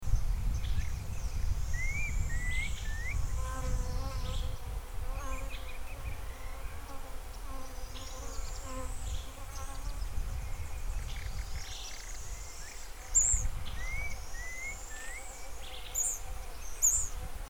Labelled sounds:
Planalto Tyrannulet (Phyllomyias fasciatus)
- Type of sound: song
- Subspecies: brevirostris
- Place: Forestal Belga (Cruce Caballero), San Pedro, Misiones, Argentina
- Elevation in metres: 420
- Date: 2019-10-11 10:00